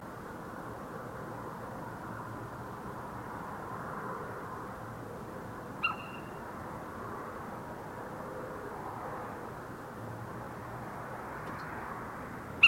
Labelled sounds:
Little Owl (Athene noctua)
- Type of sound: call
- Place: Driel, Overbetuwe, Gelderland, Netherlands
- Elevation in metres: 10
- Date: 2017-03-03 23:30